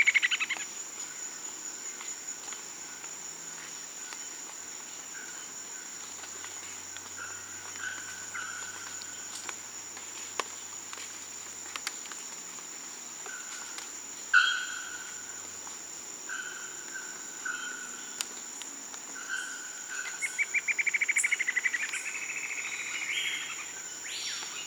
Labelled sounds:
Bahia Antwren (Herpsilochmus pileatus)